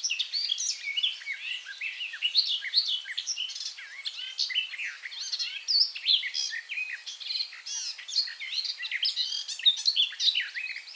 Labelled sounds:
Garden Warbler (Sylvia borin)
- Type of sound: song